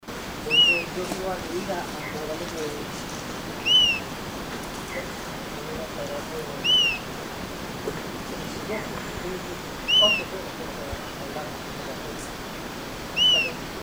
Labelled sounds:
Golden-faced Tyrannulet (Zimmerius chrysops)
- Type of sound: song
- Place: Las Tangaras Nature Reserve, Colombia
- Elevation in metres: 1200
- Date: 2011-11-15